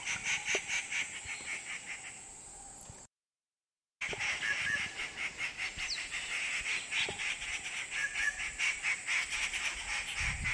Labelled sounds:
Rufous Treepie (Dendrocitta vagabunda)
- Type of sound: call